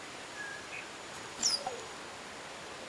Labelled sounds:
Blue-tufted Starthroat (Heliomaster furcifer)
- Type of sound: call
- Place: Taquaral de Goiás, Taquaral de Goiás, Goiás, Brazil
- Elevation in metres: 750
- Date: 2022-05-20 7:10